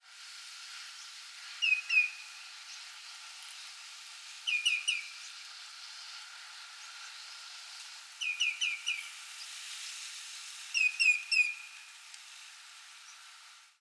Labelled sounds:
Common Greenshank (Tringa nebularia)
- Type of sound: call
- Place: Nordfriesland (near Reußenköge), Schleswig-Holstein, Germany
- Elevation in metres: 0
- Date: 2018-09-17 07:30